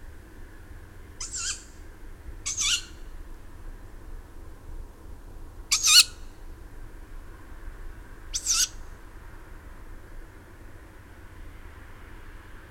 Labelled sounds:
Tawny Owl (Strix aluco)
- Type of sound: begging call